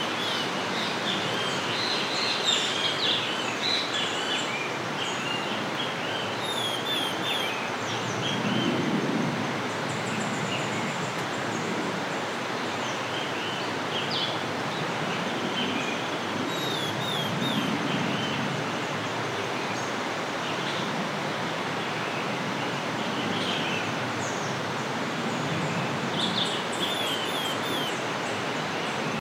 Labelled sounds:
Chestnut-crowned Becard (Pachyramphus castaneus)
- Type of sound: call